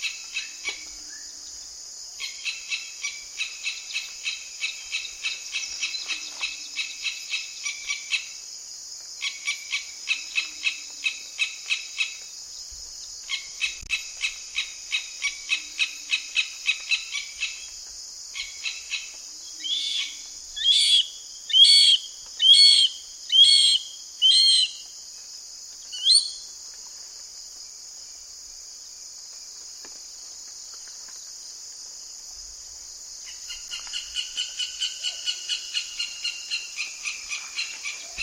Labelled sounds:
Variable Goshawk (Accipiter hiogaster)